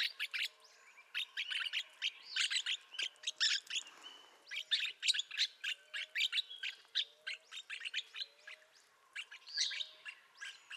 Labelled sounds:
Mexican Parrotlet (Forpus cyanopygius)
- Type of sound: call